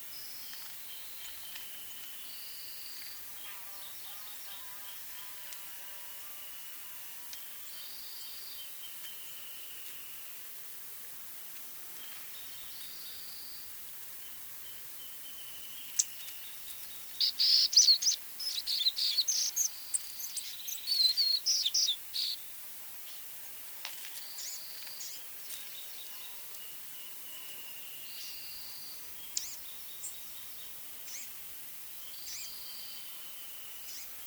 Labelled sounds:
Townsend's Warbler (Setophaga townsendi)